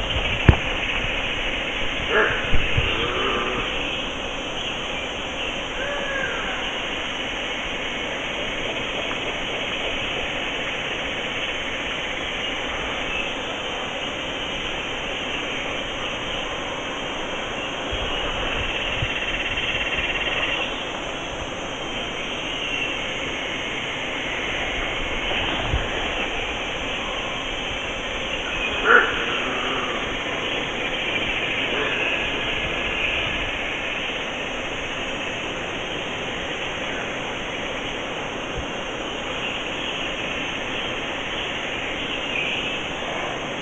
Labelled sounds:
Palm-nut Vulture (Gypohierax angolensis)
- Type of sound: call